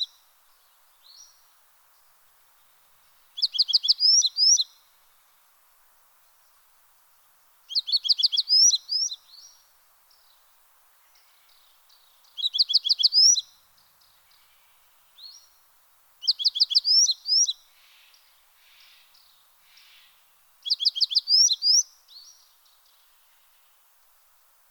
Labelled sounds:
Yellow-eyed Junco (Junco phaeonotus)
- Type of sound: song